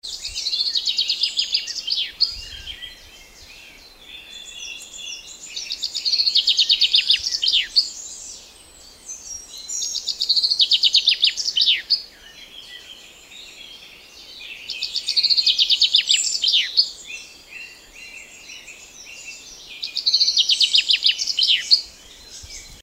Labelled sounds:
Common Chaffinch (Fringilla coelebs)
- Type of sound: song
- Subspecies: coelebs
- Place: Domaine du Rey, Lignairolles, France
- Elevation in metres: 300
- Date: 2011-05-09